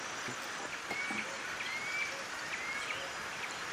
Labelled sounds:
Planalto Tyrannulet (Phyllomyias fasciatus)
- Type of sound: call
- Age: adult
- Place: Monte Alegre, Comunidade Tinguizal Kalunga, Goiás, Brazil
- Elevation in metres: 460
- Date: 2023-03-26 6:58
- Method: in the hand